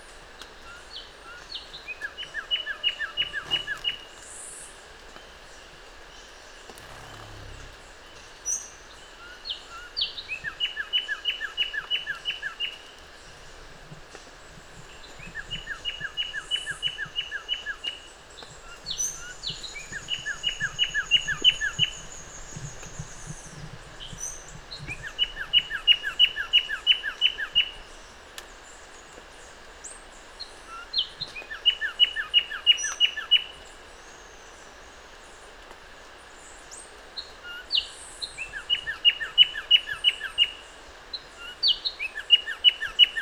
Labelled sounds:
Sepia-brown Wren (Cinnycerthia olivascens)
- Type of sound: imitation, song
- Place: Nanegalito (near Tandayapa), Distrito Metropolitano de Quito, Pichincha, Ecuador
- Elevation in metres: 1900
- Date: 2022-09-12 10:00
- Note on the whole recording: Dense vegetation, including some grasses - bird on the slope of a mountain - River not too far in the distance